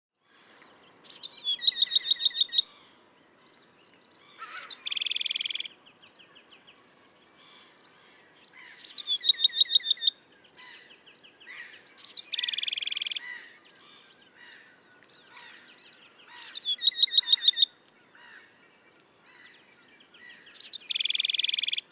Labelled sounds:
Grass Wren (Cistothorus platensis)